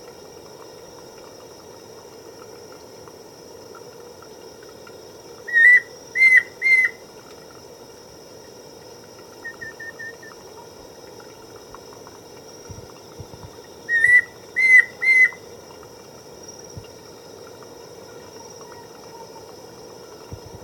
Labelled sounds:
White-bellied Antpitta (Grallaria hypoleuca)